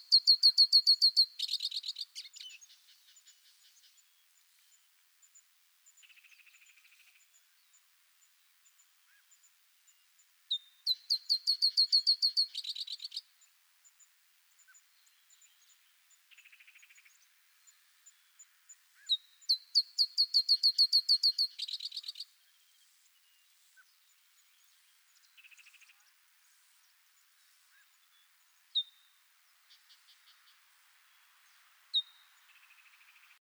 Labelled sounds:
Abert's Towhee (Melozone aberti)
- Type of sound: song